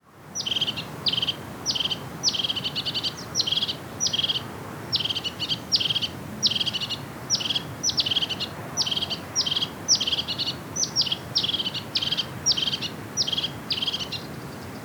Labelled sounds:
European Crested Tit (Lophophanes cristatus)
- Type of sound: call, song
- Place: Mata Nacional das Dunas de Vila Real de Santo António (near Vila Real de Santo António), Vila Real de Santo António, Faro, Portugal
- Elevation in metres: 0
- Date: 2020-11-19 11:47